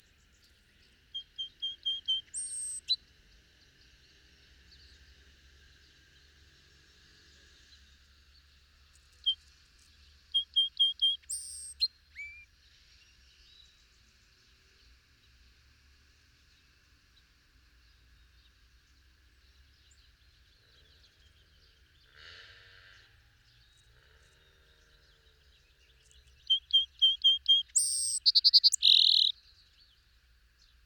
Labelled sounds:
Song Sparrow (Melospiza melodia)
- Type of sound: song
- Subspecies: mexicana
- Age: adult
- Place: Iztapalapa (near Ciudad de México), Ciudad de México, Mexico
- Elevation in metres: 2200
- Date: 2021-01-27 09:30